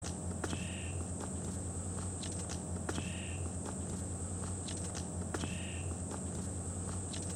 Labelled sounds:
Varied Triller (Lalage leucomela)
- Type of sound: call, song
- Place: Trinity Beach, Queensland, Australia
- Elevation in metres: 90
- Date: 2014-03-08 09:00
- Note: Loudened 300%, Repeated 3 times to replicate the gap I heard prior to recording started. Forested hill. Pretty sure this is a varied triller, although only heard it once. The trills are usually in a sequence of trills, but this was a singular occurence